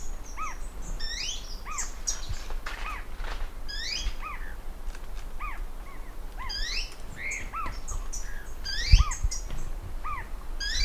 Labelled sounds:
Jet Manakin (Chloropipo unicolor)
- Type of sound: call
- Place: Huicungo, Mariscal Cáceres Province, San Martin, Peru
- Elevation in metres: 2000
- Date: 2022-07-12 11:30